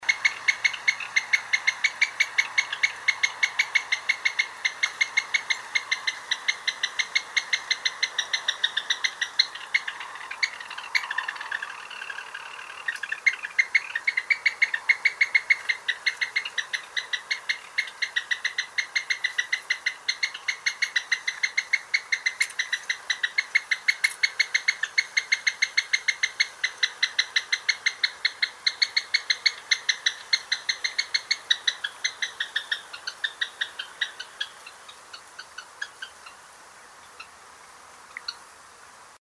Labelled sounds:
Great Xenops (Megaxenops parnaguae)
- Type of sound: scolding?
- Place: Chapada do Araripe caatinga, Ceará, Brazil
- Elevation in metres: 950
- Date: 2011-07-23